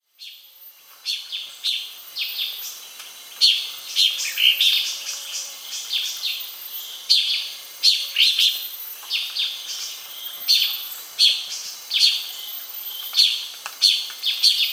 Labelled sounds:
Abbott's Babbler (Malacocincla abbotti)
- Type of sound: call
- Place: U Trail, Khao Nor Chu Chi, Thailand
- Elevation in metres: 60
- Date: 2014-05-16 08:30